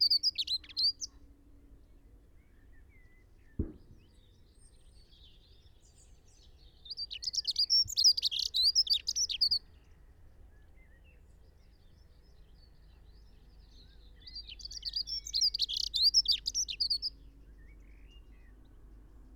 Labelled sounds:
Dunnock (Prunella modularis)
- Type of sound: song